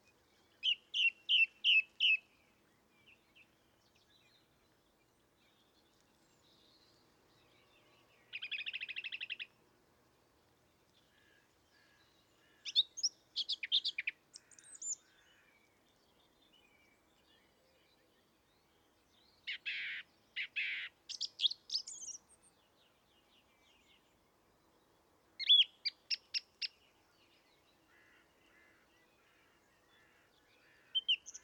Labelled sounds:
Song Thrush (Turdus philomelos)
- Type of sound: song